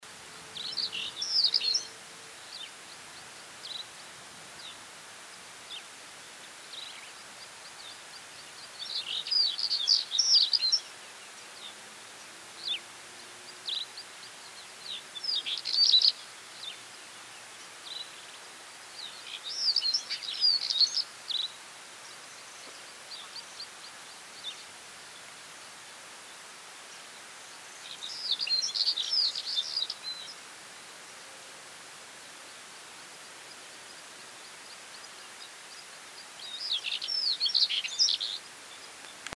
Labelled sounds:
African Stonechat (Saxicola torquatus)
- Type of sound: song
- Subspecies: clanceyi
- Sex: male
- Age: adult
- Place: Theewaterskloof Local Municipality, Overberg District Municipality, Western Cape, South Africa
- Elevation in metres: 550
- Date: 2019-10-19 07:41